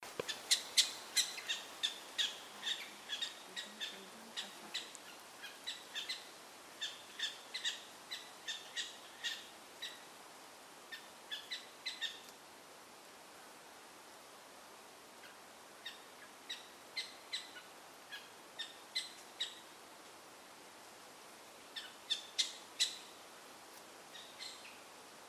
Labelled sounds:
Chattering Kingfisher (Todiramphus tutus)
- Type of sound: call
- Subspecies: tutus
- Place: Leeward Islands, France
- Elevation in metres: 220
- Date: 2018-10-04 11:30